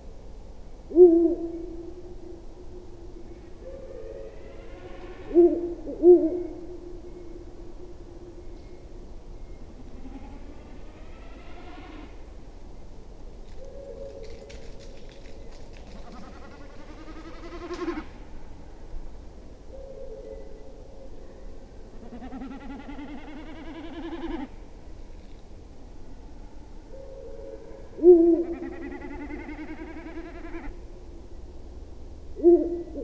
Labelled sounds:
Ural Owl (Strix uralensis)
- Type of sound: song